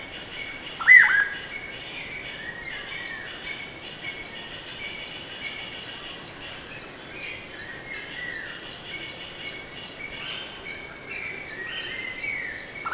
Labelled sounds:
Bar-bellied Pitta (Hydrornis elliotii)
- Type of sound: song
- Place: Cát Tiên National Park, Vietnam
- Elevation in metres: 130
- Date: 2018-03-19 07:00
- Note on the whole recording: One male on the ground, in evergreen forest with rattan and bamboo, north of Park HQ